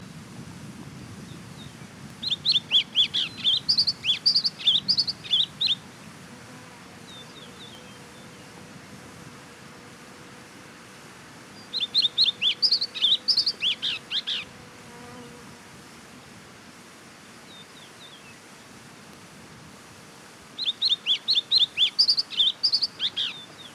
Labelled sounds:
Plumbeous Seedeater (Sporophila plumbea)
- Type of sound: song
- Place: Gran Sabana northern side, Bolivar, Venezuela
- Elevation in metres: 1100
- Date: 2002-07-29 07:30
- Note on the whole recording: ID certainty 100%. (Archiv. tape 155 side B track 8 seq. A)